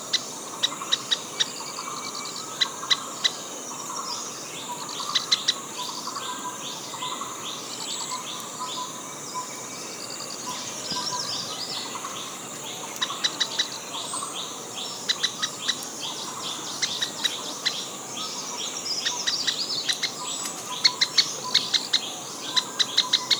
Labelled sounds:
Hill Prinia (Prinia superciliaris)
- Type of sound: call